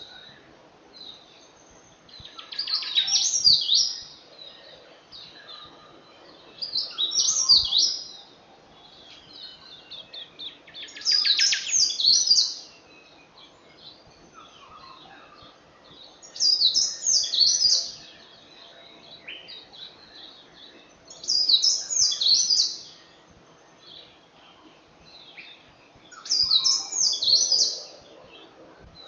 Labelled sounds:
Timor Leaf Warbler (Phylloscopus presbytes)
- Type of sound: song